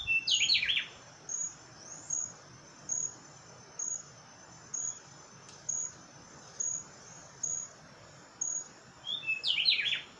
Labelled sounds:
Rufous-breasted Wren (Pheugopedius rutilus)
- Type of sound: song